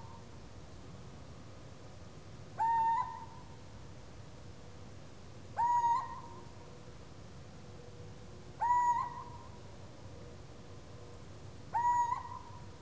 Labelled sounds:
Little Owl (Athene noctua)
- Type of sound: song